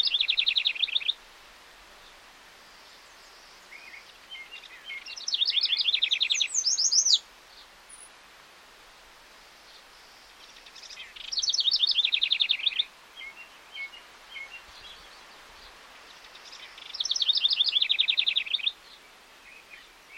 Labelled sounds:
House Wren (Troglodytes aedon)
- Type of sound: song